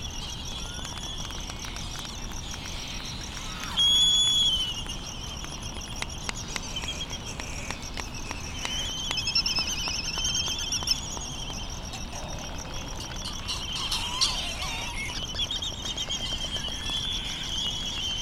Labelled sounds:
Laysan Albatross (Phoebastria immutabilis)